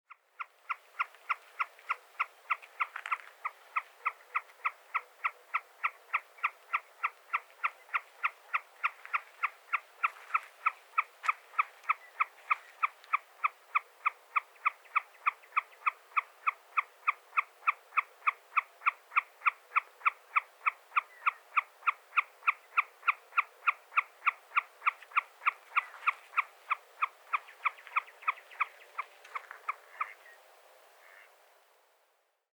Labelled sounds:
Common Snipe (Gallinago gallinago)
- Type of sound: call
- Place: Gmina Szreńsk (near Kobuszyn), mławski, mazowieckie, Poland
- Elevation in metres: 110
- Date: 2015-05-04 22:00